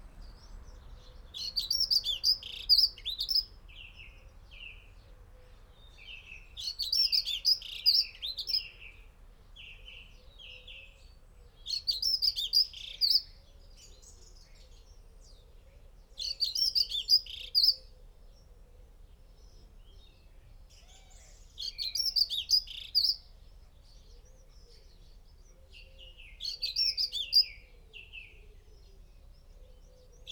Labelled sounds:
Dunnock (Prunella modularis)
- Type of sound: song